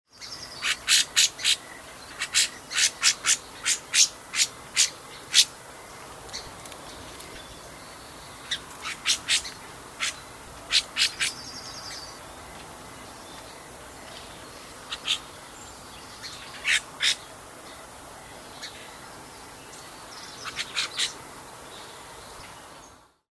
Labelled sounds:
Song Sparrow (Melospiza melodia)
- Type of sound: call
- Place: Bird and Butterfly Garden, Tijuana River Valley Regional Park, San Diego Co, California, United States
- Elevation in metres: 10
- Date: 2020-08-13 08:08
- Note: "dzweet" call